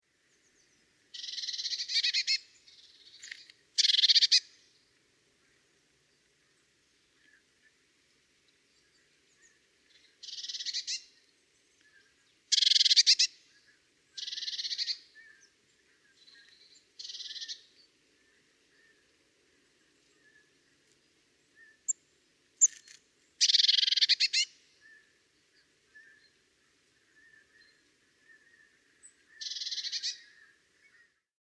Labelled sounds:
Eurasian Blue Tit (Cyanistes caeruleus)
- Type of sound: call
- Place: Fochteloerveen, Friesland, Netherlands
- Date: 2008-02-08 14:55